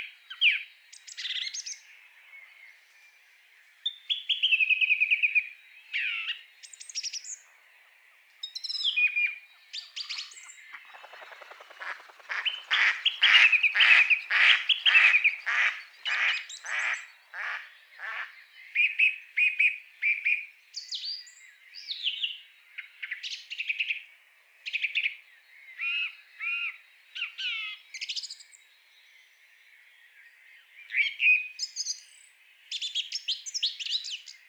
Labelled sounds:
Song Thrush (Turdus philomelos)
- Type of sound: song